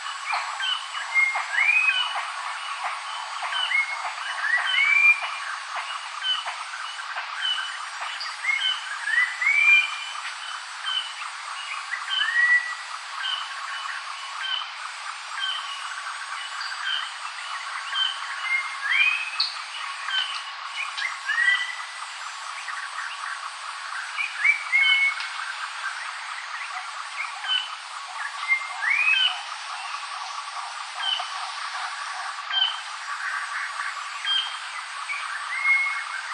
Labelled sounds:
Tanzanian Illadopsis (Illadopsis distans)
- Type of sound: song